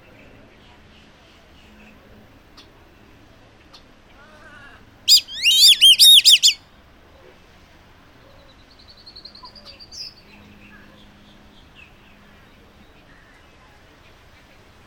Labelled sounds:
Black-bellied Whistling Duck (Dendrocygna autumnalis)
- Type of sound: call